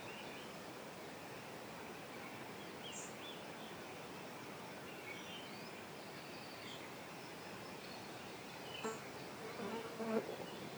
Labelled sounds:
Spotted Flycatcher (Muscicapa striata)
- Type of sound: call